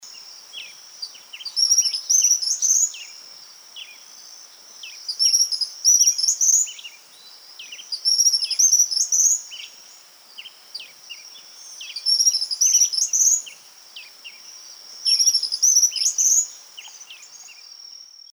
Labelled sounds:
Tropical Kingbird (Tyrannus melancholicus)
- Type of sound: dawn song
- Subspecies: melancholicus
- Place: Ubatuba, SP. Corcovado, Brazil
- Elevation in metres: 40
- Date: 1994-12-10 06:00
- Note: Scrub near humid forest